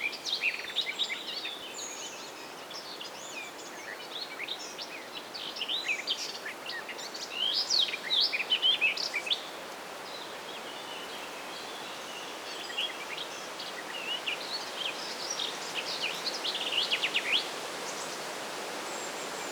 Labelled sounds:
Garden Warbler (Sylvia borin)